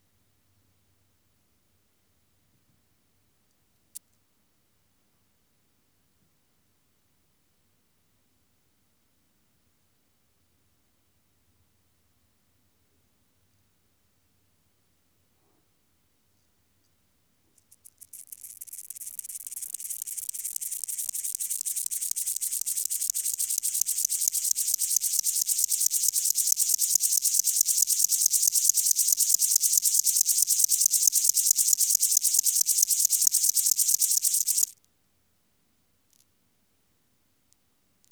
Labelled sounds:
Chorthippus apricarius
- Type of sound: calling song